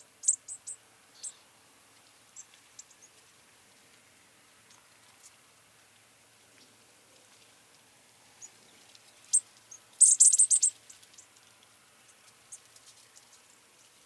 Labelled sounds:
American Bushtit (Psaltriparus minimus)
- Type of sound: call